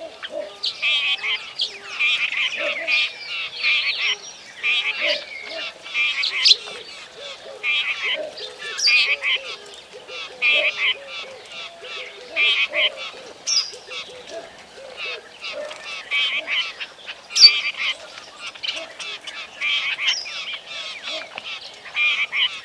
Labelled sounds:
Southern Fiscal (Lanius collaris)
- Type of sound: call